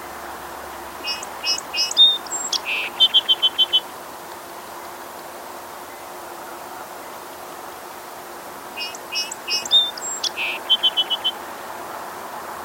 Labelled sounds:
Song Sparrow (Melospiza melodia)
- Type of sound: song
- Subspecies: melodia
- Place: Croton Train Station, Croton, New York, United States
- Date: 2014-02-23 12:50